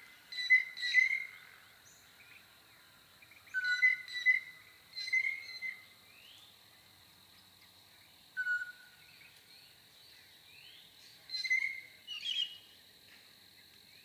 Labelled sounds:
Blue Jay (Cyanocitta cristata)